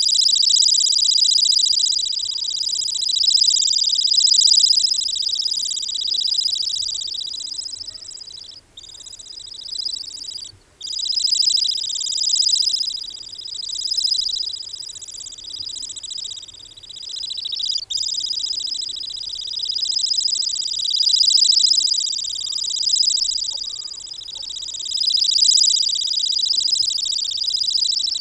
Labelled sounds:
Temminck's Stint (Calidris temminckii)
- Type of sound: song